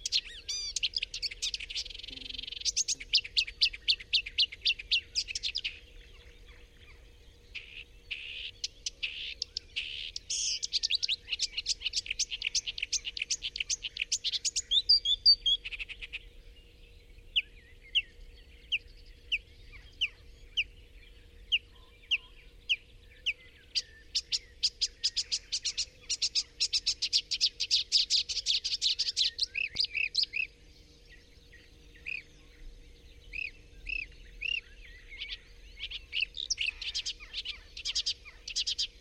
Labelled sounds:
Marsh Warbler (Acrocephalus palustris)
- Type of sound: song